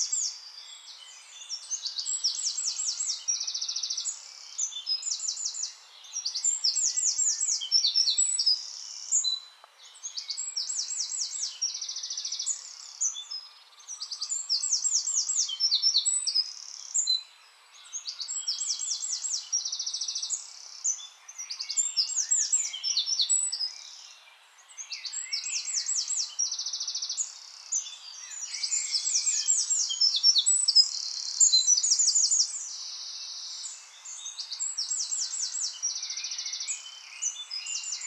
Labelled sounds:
Eurasian Wren (Troglodytes troglodytes)
- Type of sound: song